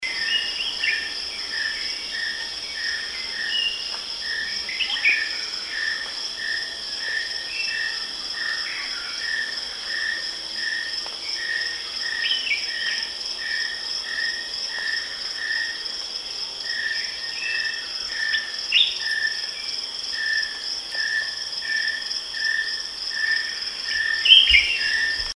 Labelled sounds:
Slender-billed Greenbul (Stelgidillas gracilirostris)
- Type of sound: song
- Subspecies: gracilirostris
- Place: Korup National Park, Cameroon
- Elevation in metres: 300
- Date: 2012-03-30